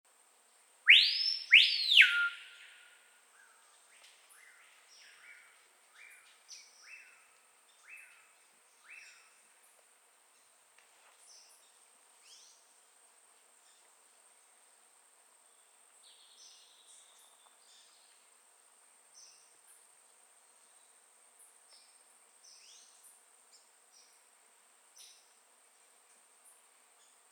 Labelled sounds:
Screaming Piha (Lipaugus vociferans)
- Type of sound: song
- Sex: male
- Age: adult
- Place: Sadiri Lodge, Bolivia
- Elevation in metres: 900
- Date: 2023-11-07 16:50
- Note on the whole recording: not seen; three songs, with the introductory notes (up to 30 seconds of them) for two of the songs; another faintly in the background